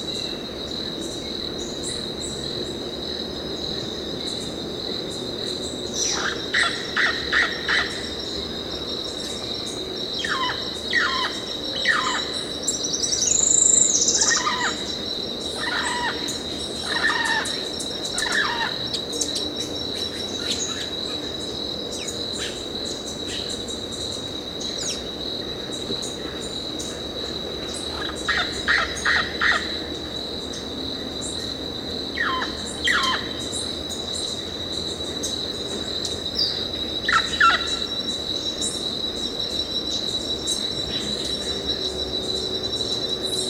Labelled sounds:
Southern Mealy Amazon (Amazona farinosa)
- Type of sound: call